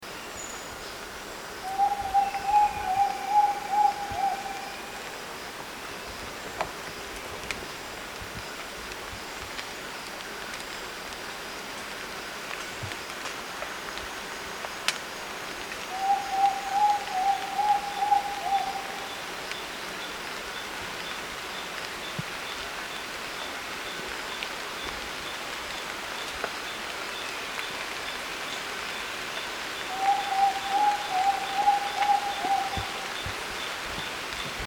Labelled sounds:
Snethlage's Antpitta (Hylopezus paraensis)
- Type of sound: song
- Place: Reserva Biologica do Gurupi, Brazil
- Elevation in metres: 190
- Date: 2019-12-03 07:00